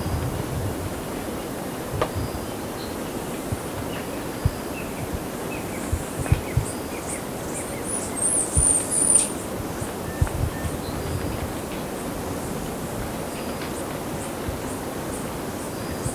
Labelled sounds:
Chestnut-capped Brushfinch (Arremon brunneinucha)
- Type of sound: song